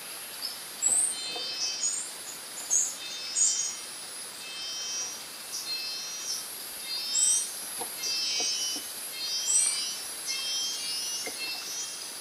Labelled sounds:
Paradise Tanager (Tangara chilensis)
- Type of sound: song
- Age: adult
- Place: Sinop, Cascalheiras - Mato Grosso, Brazil
- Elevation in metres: 340
- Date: 2022-09-18 11:54
- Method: in the hand